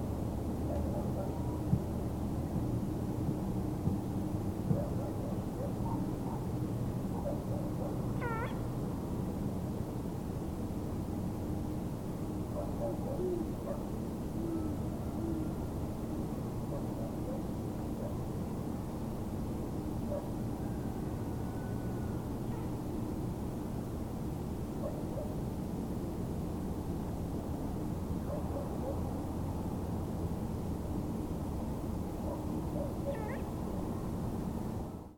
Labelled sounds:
Great Horned Owl (Bubo virginianus)
- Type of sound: call